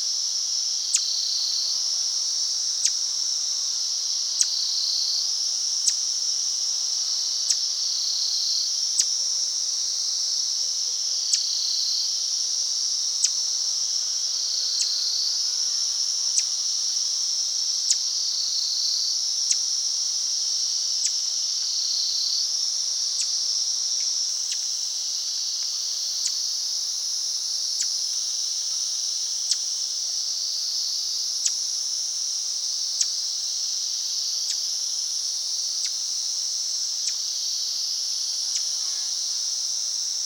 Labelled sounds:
Scaly-breasted Cupwing (Pnoepyga albiventer)
- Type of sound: call